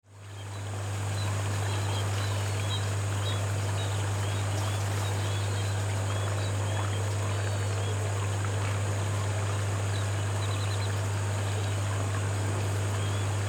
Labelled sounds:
Chestnut Munia (Lonchura atricapilla)
- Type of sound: call
- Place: Palangkaraya, Central Kalimantan, Borneo, Indonesia
- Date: 2012-09-11 07:00
- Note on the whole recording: rather faint calls 15+ individuals, contact calls